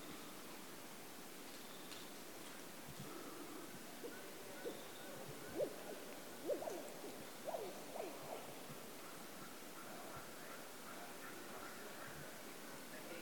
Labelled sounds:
Mottled Owl (Strix virgata)
- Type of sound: song